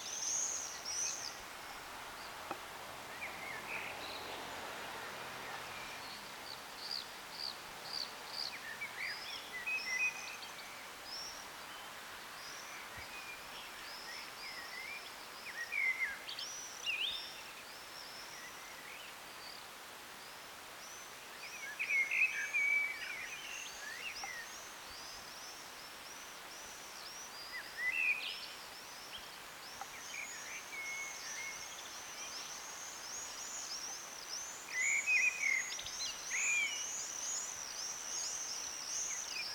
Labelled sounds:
Common Swift (Apus apus)